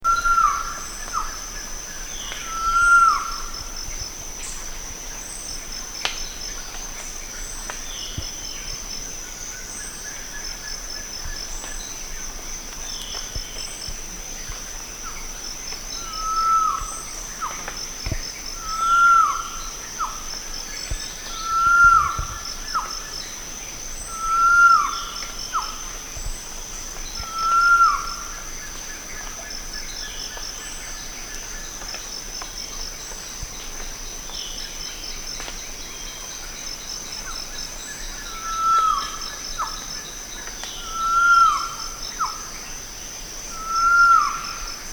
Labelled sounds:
Pavonine Quetzal (Pharomachrus pavoninus)
- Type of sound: song
- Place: Manú Province, Madre de Dios, Peru
- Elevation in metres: 440
- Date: 2014-08-03 09:00
- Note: Calling from canopy of terra firme forest